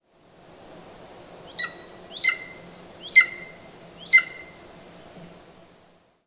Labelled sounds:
Golden Eagle (Aquila chrysaetos)
- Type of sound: alarm call, call
- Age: adult
- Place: Arrondissement d'Ajaccio (near Évisa), Corse-du-Sud, Corsica, France
- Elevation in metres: 1400
- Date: 2022-05-20 15:30
- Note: Recorded with an SM micro, gain +18dB. A Bearded Vulture is pursuing a Golden Eagle who lands on a tree and "bark" when the Vulture flies over him